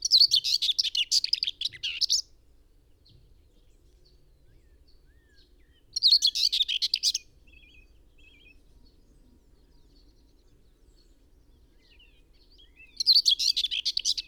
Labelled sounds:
Common Whitethroat (Curruca communis)
- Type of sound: song